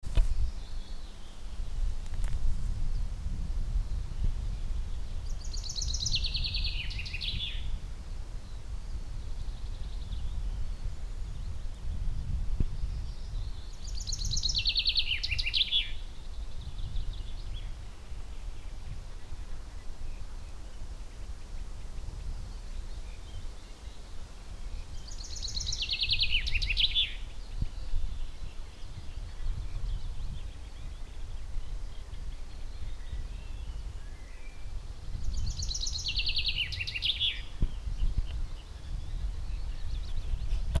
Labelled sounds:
Common Chaffinch (Fringilla coelebs)
- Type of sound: song
- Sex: male
- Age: adult
- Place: Nyköping--Brandholmen, Sweden
- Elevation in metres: 5
- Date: 2020-05-24 10:48